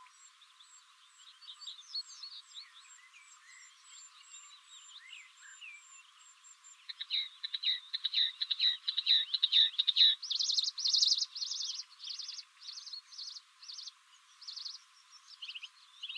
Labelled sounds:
Bluethroat (Luscinia svecica)
- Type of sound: song